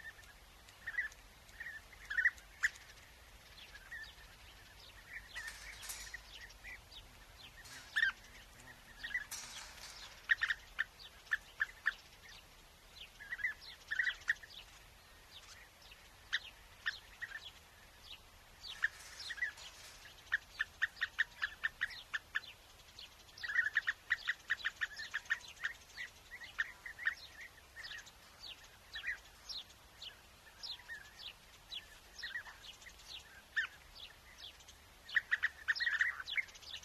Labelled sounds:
European Bee-eater (Merops apiaster)